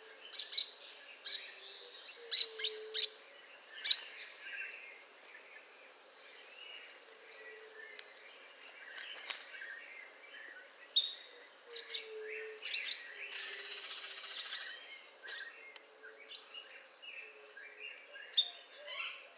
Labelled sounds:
Streak-backed Oriole (Icterus pustulatus)